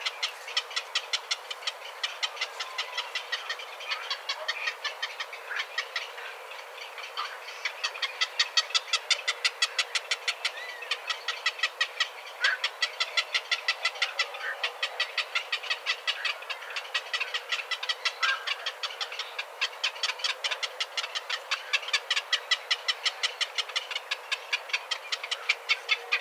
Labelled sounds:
Black-crowned Night Heron (Nycticorax nycticorax)